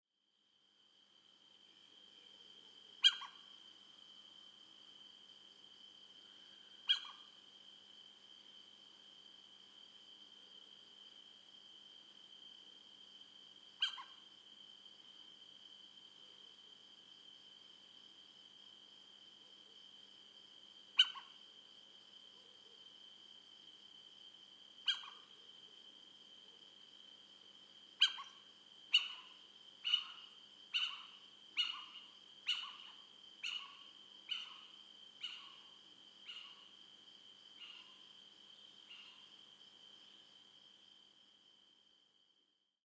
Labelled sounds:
Little Owl (Athene noctua)
- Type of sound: nocturnal flight call
- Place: El Baix Camp (near Riudecols), Tarragona, Catalunya, Spain
- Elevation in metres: 320
- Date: 2021-08-23 02:30